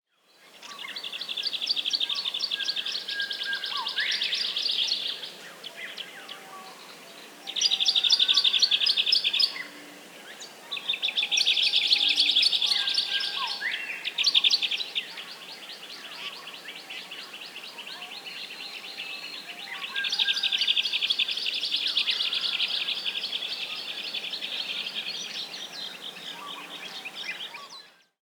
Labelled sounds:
White-winged Triller (Lalage tricolor)
- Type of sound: song
- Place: Duck Creek, Bogan Shire Council, New South Wales, Australia
- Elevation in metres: 160
- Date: 2020-09-01 07:00